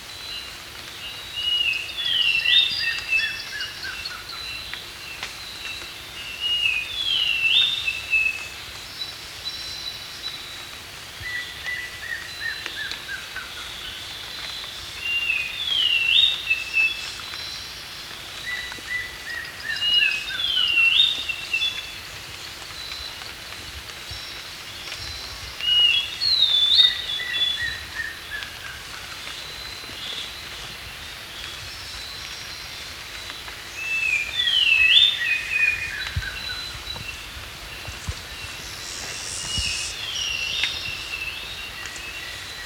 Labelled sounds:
Foothill Schiffornis (Schiffornis aenea)
- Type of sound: song